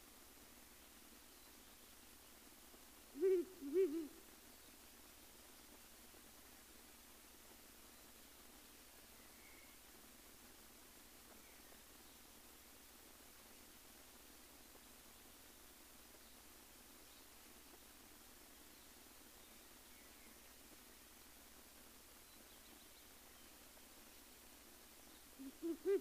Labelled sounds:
Ural Owl (Strix uralensis)
- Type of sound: song